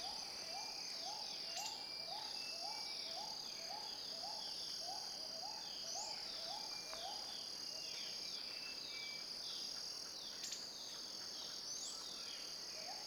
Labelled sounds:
Wattled Brushturkey (Aepypodius arfakianus)
- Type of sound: call